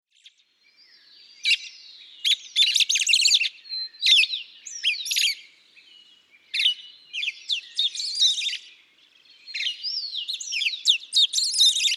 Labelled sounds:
Sooty Thrush (Turdus nigrescens)
- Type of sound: song
- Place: Mirador de Quetzales, km70 Cerro de la Muerte, San José, Costa Rica
- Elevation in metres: 2750
- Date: 2010-03-18 05:20